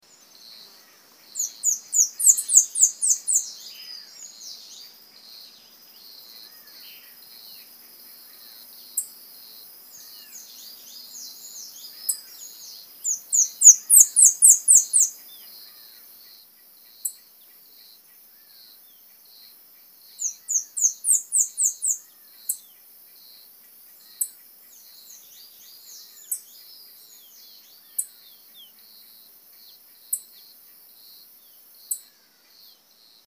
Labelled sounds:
Saffron-billed Sparrow (Arremon flavirostris)
- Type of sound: song
- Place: Coromandel, Minas Gerais, Brazil
- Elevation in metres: 750
- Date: 2011-12-17 16:51